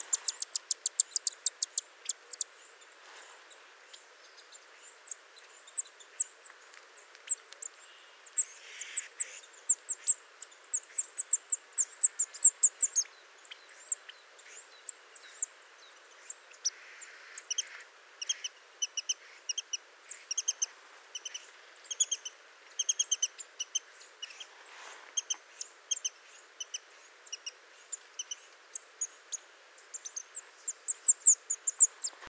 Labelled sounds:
Pardusco (Nephelornis oneilli)
- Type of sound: song?